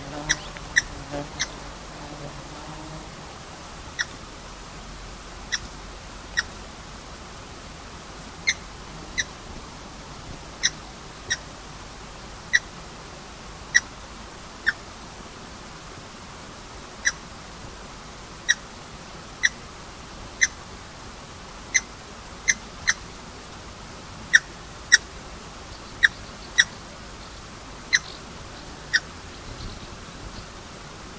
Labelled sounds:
Grey-headed Woodpecker (Picus canus)
- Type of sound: call